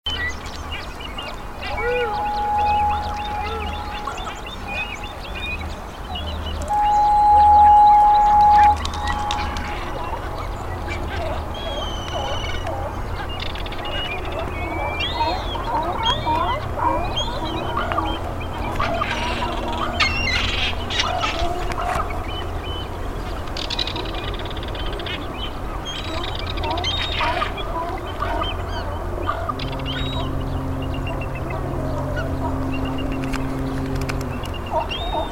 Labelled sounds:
Short-billed Gull (Larus brachyrhynchus)
- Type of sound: call
- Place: Rocky Point Bird Observatory, Metchosin, Vancouver Island, BC, Canada
- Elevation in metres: 0
- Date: 2012-08-13 06:50
- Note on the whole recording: low mew calls from adult MEGU. high squeals may be from juvenile California Gulls, not certain. Recorded on a Marantz PMD661 recorder using a Sennheiser ME66 microphone